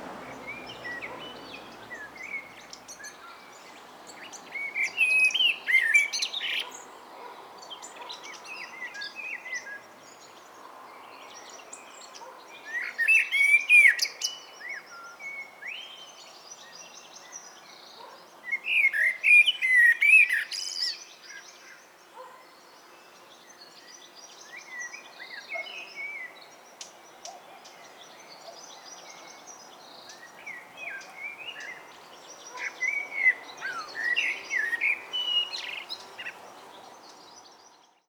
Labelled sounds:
Common Blackbird (Turdus merula)
- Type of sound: song